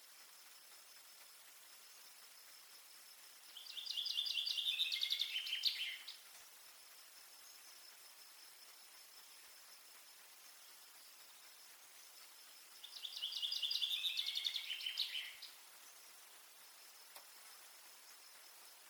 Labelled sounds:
Common Chaffinch (Fringilla coelebs)
- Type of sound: song
- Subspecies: coelebs
- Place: Linarin, Xermade, Lugo, Galicia, Spain
- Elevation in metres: 482
- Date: 2009-06-11 15:00